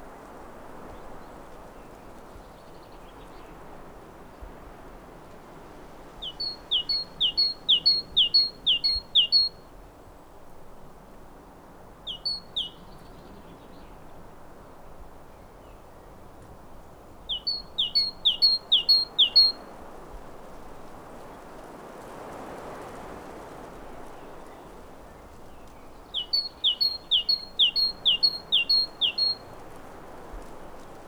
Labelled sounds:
Great Tit (Parus major)
- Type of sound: song